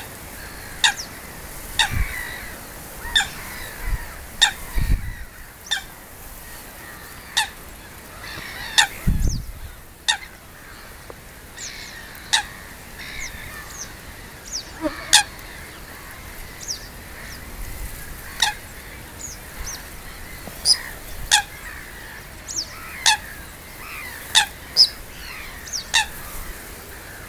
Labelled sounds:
Eurasian Coot (Fulica atra)